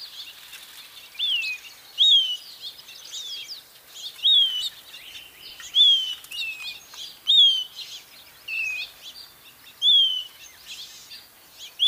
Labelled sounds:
Say's Phoebe (Sayornis saya)